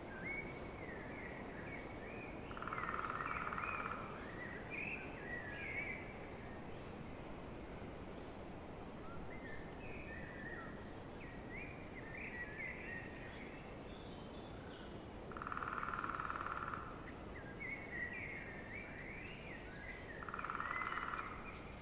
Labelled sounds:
Lesser Spotted Woodpecker (Dryobates minor)
- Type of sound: call